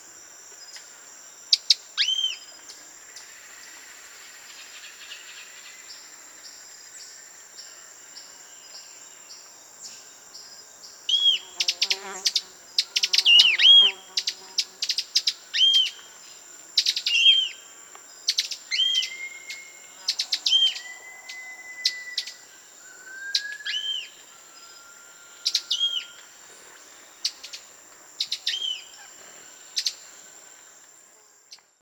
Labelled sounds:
Black-throated Antbird (Myrmophylax atrothorax)
- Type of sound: call